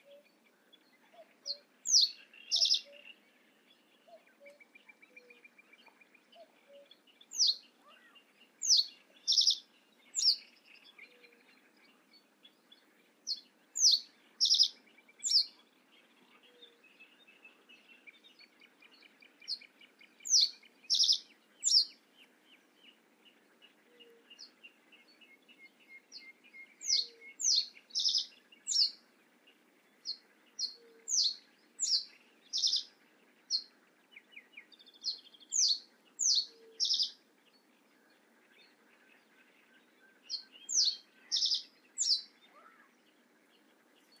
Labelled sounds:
Common Reed Bunting (Emberiza schoeniclus)
- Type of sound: song
- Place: Oder-Spree (near Tauche), Brandenburg, Germany
- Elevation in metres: 40
- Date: 2020-05-09 03:54